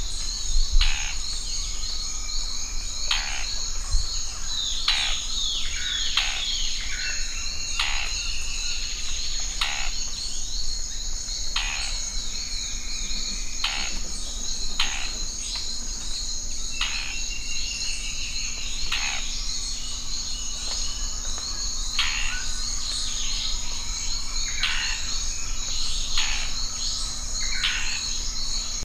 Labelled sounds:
Buff-throated Foliage-gleaner (Automolus ochrolaemus)
- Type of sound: call